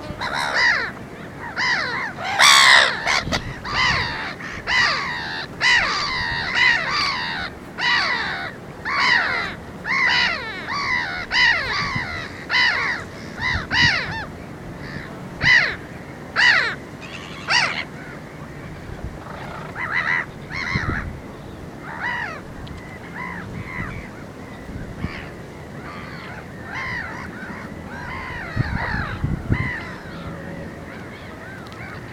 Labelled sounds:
Black-headed Gull (Chroicocephalus ridibundus)
- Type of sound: call